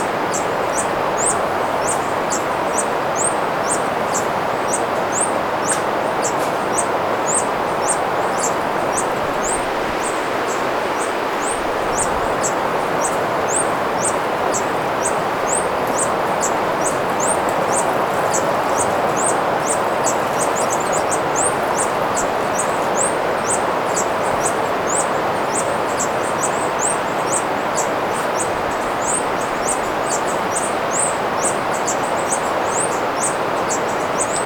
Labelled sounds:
Grey-chinned Hermit (Phaethornis griseogularis)
- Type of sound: song
- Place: Huicungo, Mariscal Cáceres Province, San Martin, Peru
- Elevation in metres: 1700
- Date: 2022-07-05 08:30
- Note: at a lek